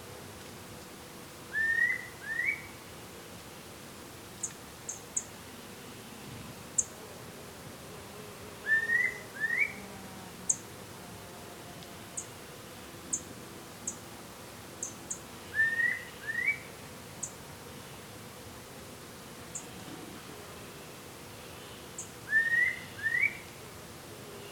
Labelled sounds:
Santa Marta Antpitta (Grallaria bangsi)
- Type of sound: song